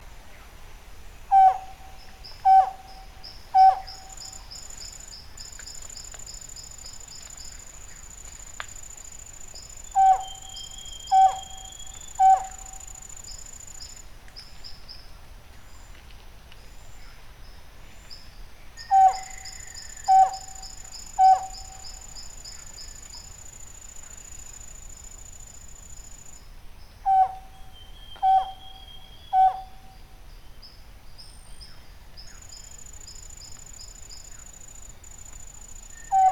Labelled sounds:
Amazonian Antpitta (Hylopezus berlepschi)
- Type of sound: song
- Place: Carajás, Salobo area, Pará, Brazil
- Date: 2005-01-19 09:00
- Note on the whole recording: ID certainty 100%. (Archiv. tape 356 side A track 3 seq. B)